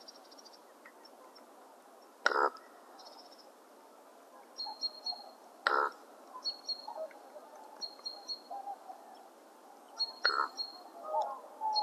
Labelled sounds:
Northern Raven (Corvus corax)
- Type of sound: call